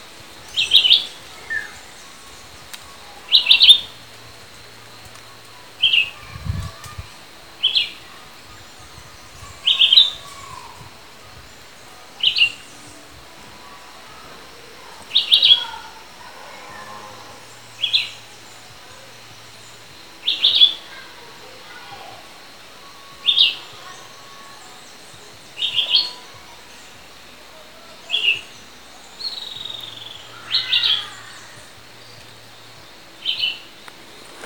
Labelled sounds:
Chivi Vireo (Vireo chivi)
- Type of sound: song
- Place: Sarare, Simón Planas, Lara, Venezuela
- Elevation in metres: 260
- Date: 2019-03-23 15:00
- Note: Bosque ribereño, ave perchada al lado de un riachuelo en el dosel, desde donde canta repitiendo la misma frase corta. otras aves sin identificar al fondo